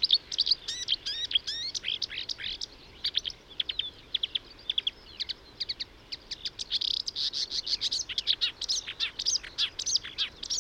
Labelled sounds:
Marsh Warbler (Acrocephalus palustris)
- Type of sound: song